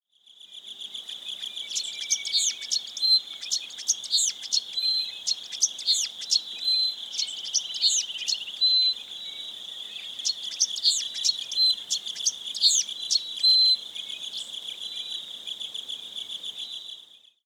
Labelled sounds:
Black Honeyeater (Sugomel niger)
- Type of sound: song
- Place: Yathong Nature Reserve, Eastern Boundary, New South Wales, Australia
- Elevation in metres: 190
- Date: 2021-10-05 17:30